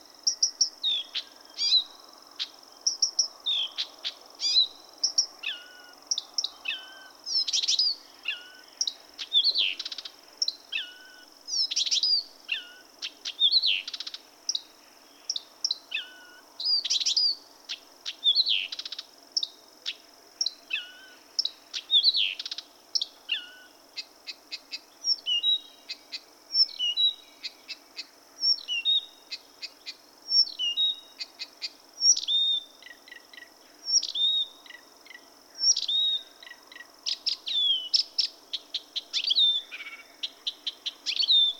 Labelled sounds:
Blyth's Reed Warbler (Acrocephalus dumetorum)